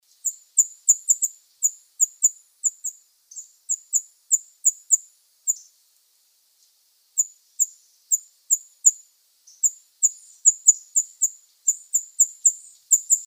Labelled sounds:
Rufous-eared Brushfinch (Atlapetes rufigenis)
- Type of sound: call
- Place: El Molino, Maranon Valley, Peru
- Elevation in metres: 3400
- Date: 2010-12-16